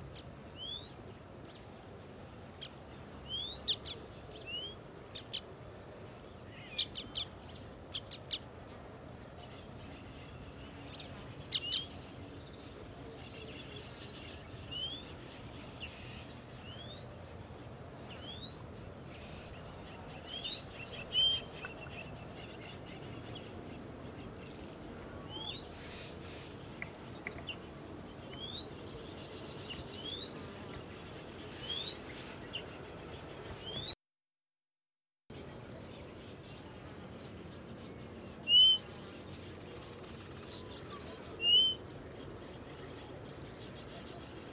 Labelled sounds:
Anteater Chat (Myrmecocichla aethiops)
- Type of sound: call